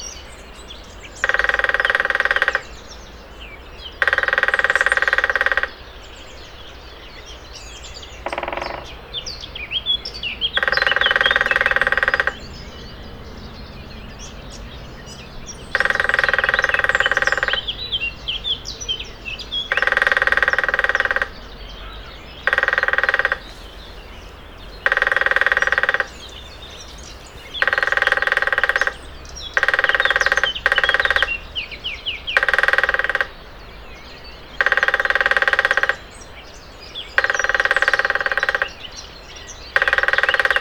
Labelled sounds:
Lesser Spotted Woodpecker (Dryobates minor)
- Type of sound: drumming